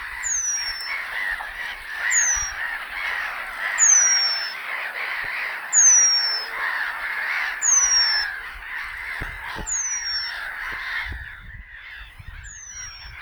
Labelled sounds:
Eurasian Penduline Tit (Remiz pendulinus)
- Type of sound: call
- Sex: male
- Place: Gmina Oborniki (near Kiszewko), Oborniki County, Greater Poland Voivodeship, Poland
- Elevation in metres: 60
- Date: 2020-04-17 08:00